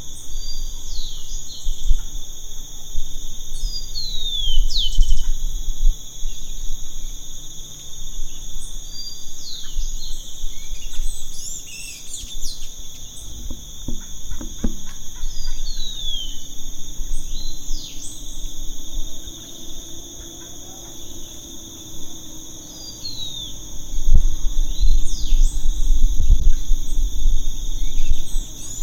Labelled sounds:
Palm Tanager (Thraupis palmarum)
- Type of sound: song